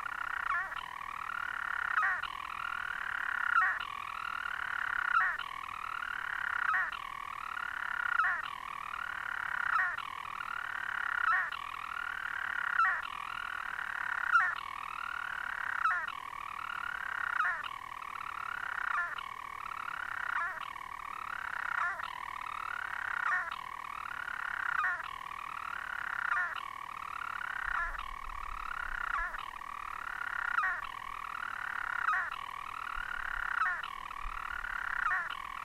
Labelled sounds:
European Storm Petrel (Hydrobates pelagicus)
- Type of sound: song